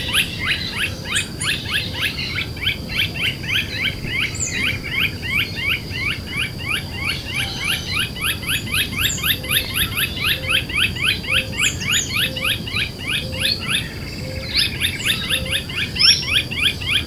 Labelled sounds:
Planalto Woodcreeper (Dendrocolaptes platyrostris)
- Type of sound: song